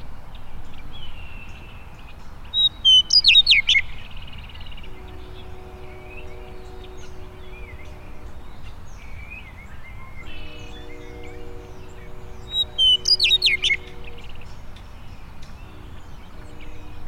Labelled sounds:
Western Meadowlark (Sturnella neglecta)
- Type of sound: song